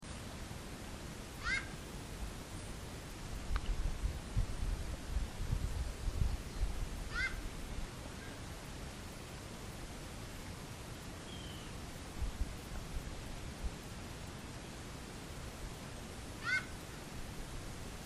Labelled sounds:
White-necked Thrush (Turdus albicollis)
- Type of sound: call
- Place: PARNA da Lagoa do Peixe, Tavares, Rio Grande do Sul, Brazil
- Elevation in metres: 0
- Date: 2011-09-21 08:00